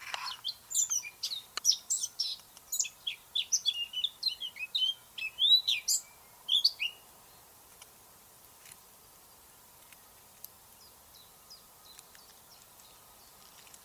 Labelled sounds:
Eurasian Blackcap (Sylvia atricapilla)
- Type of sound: song